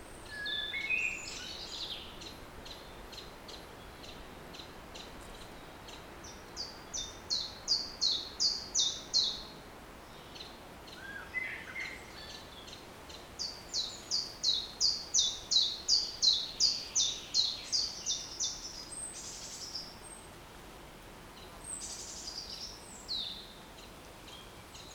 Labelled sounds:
Common Chiffchaff (Phylloscopus collybita)
- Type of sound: song